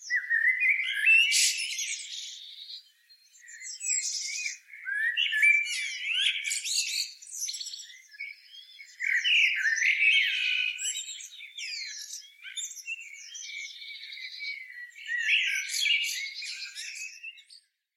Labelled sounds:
Common Blackbird (Turdus merula)
- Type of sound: song